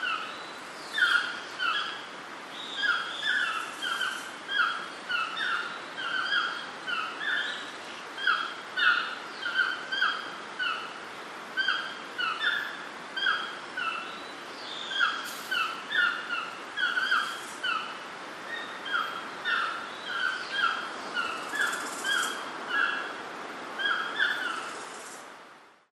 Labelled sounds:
Yellow-throated Toucan (Ramphastos ambiguus)
- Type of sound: song